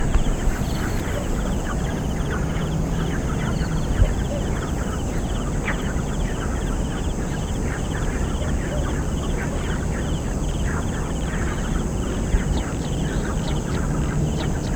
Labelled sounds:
Northern Shoveler (Spatula clypeata)
- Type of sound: call
- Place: Ruixing Wetland Park, Daxi District, Taoyuan City, Taiwan
- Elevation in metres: 80
- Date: 2024-04-13 18:36